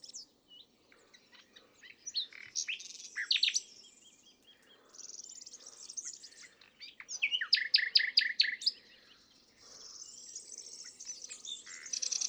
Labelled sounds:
Common Nightingale (Luscinia megarhynchos)
- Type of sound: song